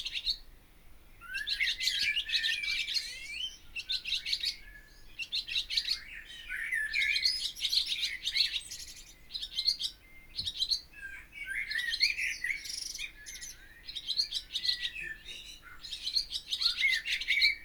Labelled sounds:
Barn Swallow (Hirundo rustica)
- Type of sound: song